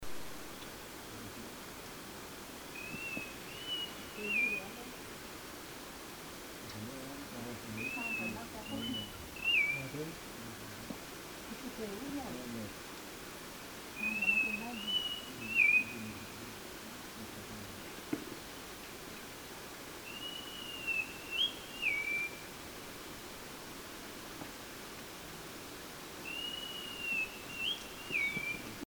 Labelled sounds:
Long-billed Thrush (Zoothera monticola)
- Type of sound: song
- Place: Mandal, Chamoli, Uttarakhand, India
- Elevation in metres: 2200
- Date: 2015-03-09 06:00